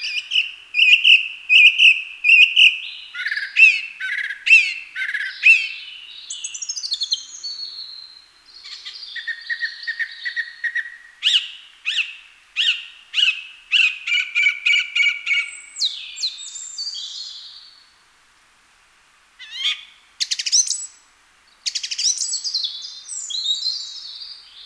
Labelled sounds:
Song Thrush (Turdus philomelos)
- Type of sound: song